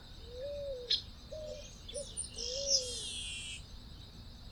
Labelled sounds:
Chestnut-capped Blackbird (Chrysomus ruficapillus)
- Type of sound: song
- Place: Colón, Departamento Colón, Entre Ríos, Argentina
- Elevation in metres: 10
- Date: 2020-12-11 06:30